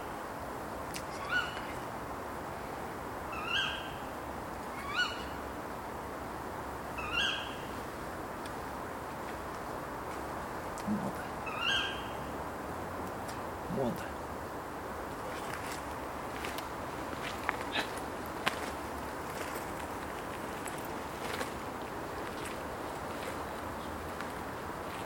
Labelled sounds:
Tawny Owl (Strix aluco)
- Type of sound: call